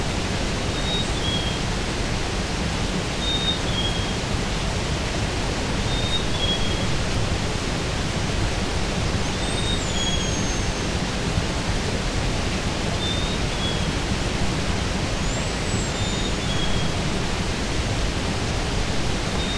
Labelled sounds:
Slaty-backed Nightingale-Thrush (Catharus fuscater)
- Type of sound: song
- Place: Muñamachay, La Paz, BO, Bolivia
- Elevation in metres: 3450
- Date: 2006-10-02 07:47
- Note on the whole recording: Habitat: Cloudforest. Weather: Cold, overcast. Perch height: ?m. Distance to observer: 20?m. Id-ed by: Voice. Sex of main vocalizer: M. Number vocalizing: 1